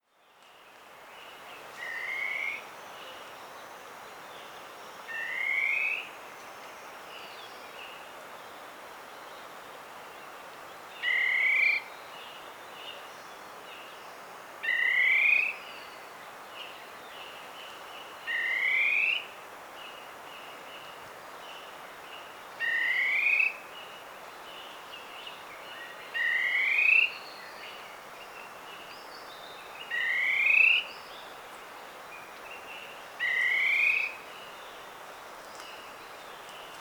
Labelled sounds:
Streaked Wren-Babbler (Gypsophila brevicaudata)
- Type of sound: alarm call, call
- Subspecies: leucosticta
- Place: Telecom loop. Fraser's Hill (Bukit Fraser), Pahang, Malaysia
- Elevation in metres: 1300
- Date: 2017-01-20 09:08
- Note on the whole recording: Soft "whirrr" calls from understorey. I commented at 3:56 (removed), which alarmed the bird and its partner. Unknowingly, I was likely disturbing a nest site. Same individual as XC352060 & XC352064